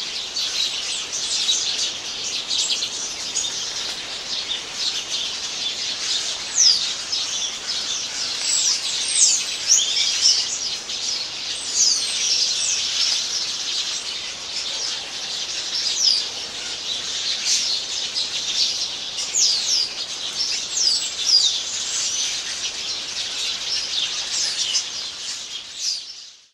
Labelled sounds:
House Sparrow (Passer domesticus)
- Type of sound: call